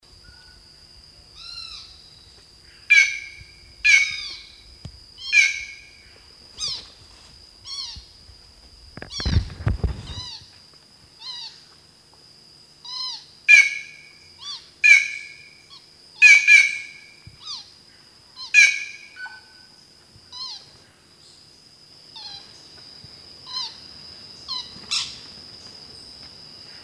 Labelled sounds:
Ruddy Woodcreeper (Dendrocincla homochroa)
- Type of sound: call
- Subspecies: ruficeps
- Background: Cyanocorax affinis (calls)
- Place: Magdalena: San Lorenzo ridge, Sierra Nevada de Santa Marta, Colombia
- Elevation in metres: 1775
- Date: 2007-02-24 17:00
- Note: Humid forest. Krabbe (2008) cut 3. Tape reference: B 263-267